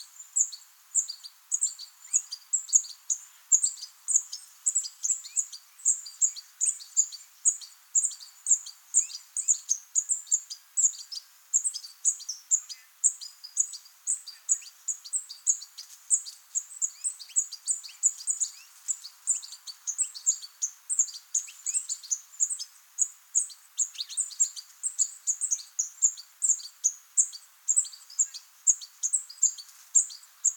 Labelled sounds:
European Goldfinch (Carduelis carduelis)
- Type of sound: begging call
- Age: juvenile
- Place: Arrondissement Mechelen (near Puurs-Sint-Amands), Antwerpen, Vlaams Gewest, Belgium
- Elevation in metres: 0
- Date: 2022-08-14 08:23
- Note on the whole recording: Recorded with RecForge II pro on smartphone. Bird was in tree, multiple begging calls, adult sometimes feeding. Feeding seen